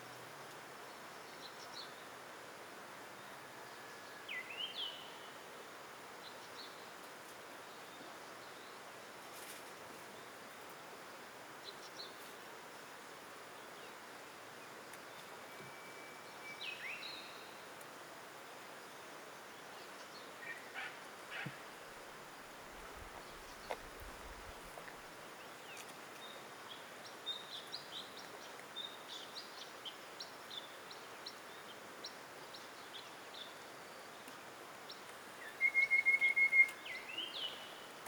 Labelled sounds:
Rufous-capped Babbler (Cyanoderma ruficeps)
- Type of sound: song